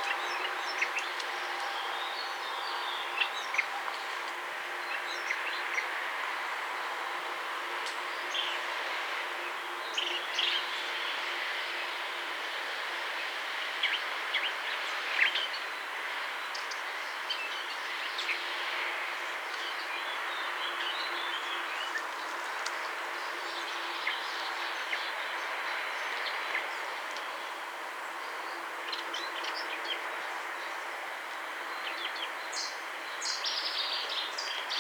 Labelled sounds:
Eurasian Blackcap (Sylvia atricapilla)